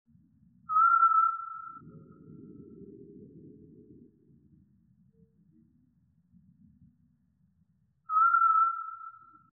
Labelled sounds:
Thicket Tinamou (Crypturellus cinnamomeus)
- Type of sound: call
- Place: La Estanzuela, Parque Nacional Cumbres de Monterrey, Nuevo León, Mexico
- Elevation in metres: 750
- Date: 2007-07-14 07:30